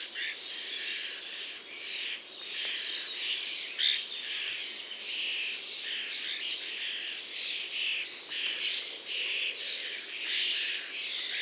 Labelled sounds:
Common Starling (Sturnus vulgaris)
- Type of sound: call
- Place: Bernissart, Hainaut, Wallonie, Belgium
- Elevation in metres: 20
- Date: 2021-05-20 07:41
- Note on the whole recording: Shouts of a small group in the trees